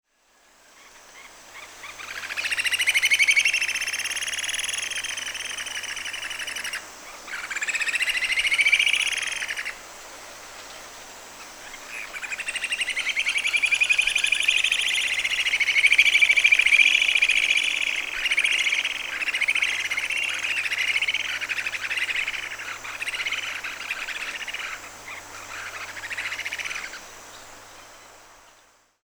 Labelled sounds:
Purus Jacamar (Galbalcyrhynchus purusianus)
- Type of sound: canto
- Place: Posto Equador, Brazil
- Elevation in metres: 150
- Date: 2018-07-25 14:10